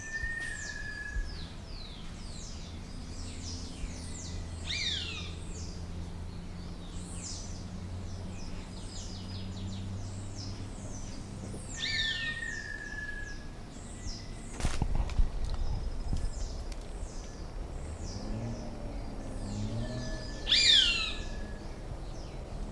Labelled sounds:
Little Tinamou (Crypturellus soui)